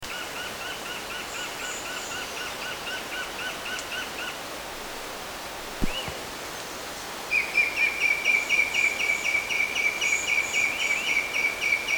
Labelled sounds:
Madagascar Wood Rail (Mentocrex kioloides)
- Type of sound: song
- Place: Ranomafana National Park, Madagascar
- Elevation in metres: 950
- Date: 1993-10-21
- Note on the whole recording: Previously published on AVoCet as AV10330. Certainty: 100%. ID determined by: not specifically indicated; recordist normally sees birds recorded and indicates if any question; responded to playback on known and matches XC cut. Response to playback. GPS: Google Earth